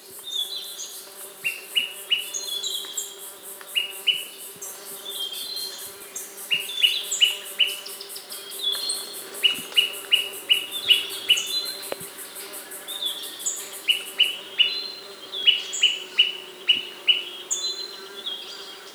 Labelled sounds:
Smoke-colored Pewee (Contopus fumigatus)
- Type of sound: call
- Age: adult
- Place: ECOAN Lodge, Abra Patricia, Peru
- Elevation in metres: 2300
- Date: 2022-11-14 17:30